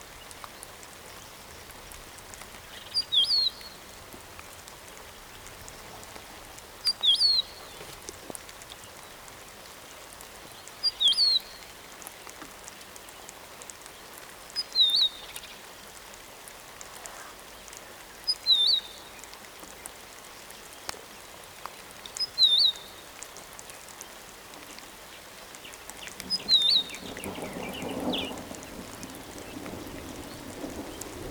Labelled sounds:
Rufous-naped Lark (Mirafra africana)
- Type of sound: song